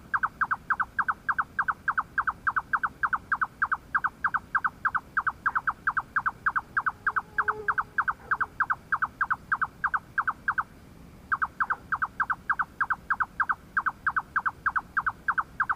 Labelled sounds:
Red-necked Nightjar (Caprimulgus ruficollis)